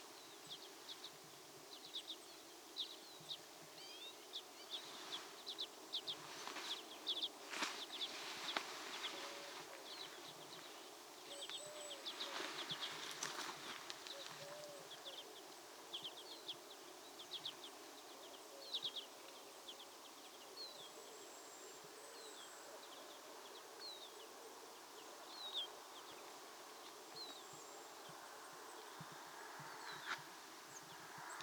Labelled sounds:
Lesser Redpoll (Acanthis cabaret)
- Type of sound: flight call